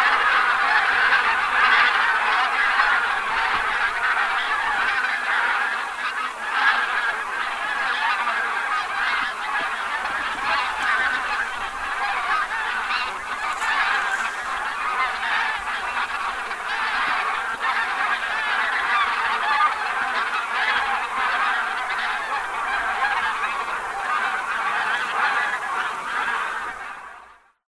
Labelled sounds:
Tundra Bean Goose (Anser serrirostris)
- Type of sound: flight call